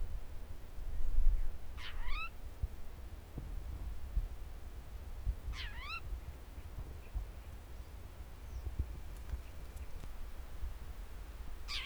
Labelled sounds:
Spotted Towhee (Pipilo maculatus)
- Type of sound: call